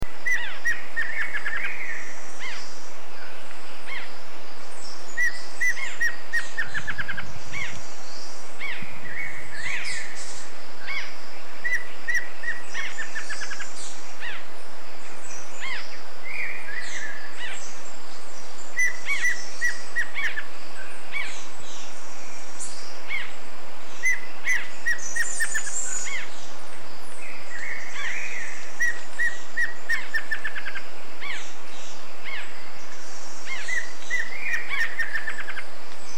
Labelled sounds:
Plain Antvireo (Dysithamnus mentalis)
- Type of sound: call, song
- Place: Reserva Ecológica de Guapiaçu, RJ, Brazil
- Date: 2006-07-25 8:30